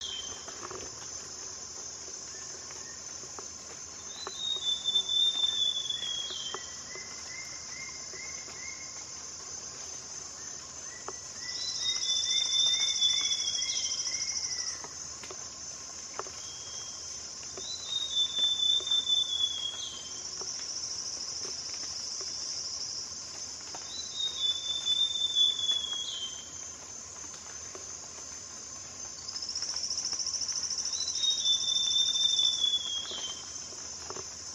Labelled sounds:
Amazonian Grosbeak (Cyanoloxia rothschildii)
- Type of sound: song
- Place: Finca Larandia, Vereda Peneya, Puerto Asís, Putumayo, Colombia
- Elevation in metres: 280
- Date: 2018-06-11 08:00